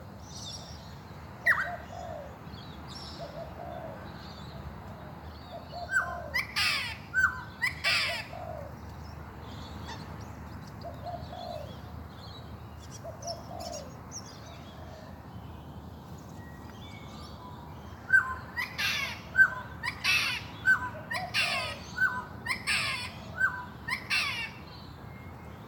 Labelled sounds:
Little Friarbird (Philemon citreogularis)
- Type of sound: call
- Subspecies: citreogularis
- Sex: female, male
- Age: adult
- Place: Aspley, Brisbane City, Queensland, Australia
- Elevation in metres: 30
- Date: 2020-02-11 05:58